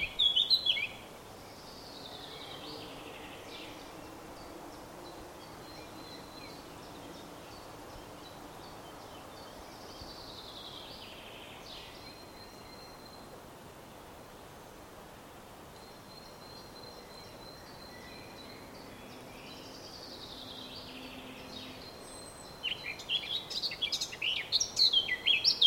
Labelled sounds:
Eurasian Blackcap (Sylvia atricapilla)